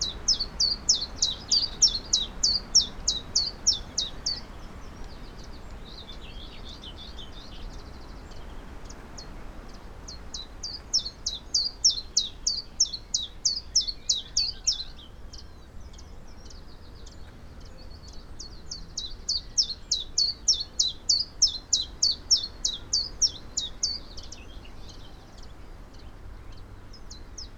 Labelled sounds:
Common Chiffchaff (Phylloscopus collybita)